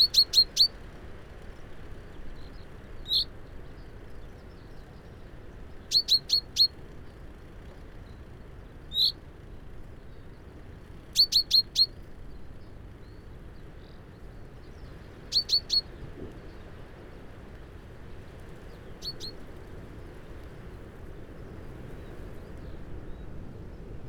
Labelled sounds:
Common Chaffinch (Fringilla coelebs)
- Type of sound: call